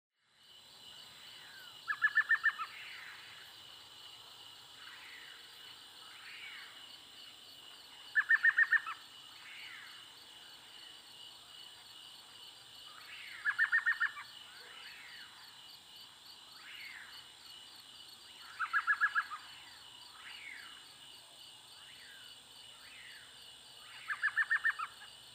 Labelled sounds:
Elf Owl (Micrathene whitneyi)
- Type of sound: song
- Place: Bentsen-Rio Grande SP, Texas, United States
- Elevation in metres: 40
- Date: 2015-05-13 09:33